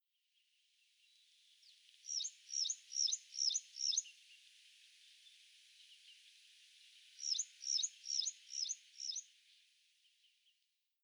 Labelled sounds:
Graceful Prinia (Prinia gracilis)
- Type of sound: song
- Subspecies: deltae
- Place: Israel, Eilat, Holland Park
- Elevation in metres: 50
- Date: 2019-02-04 08:30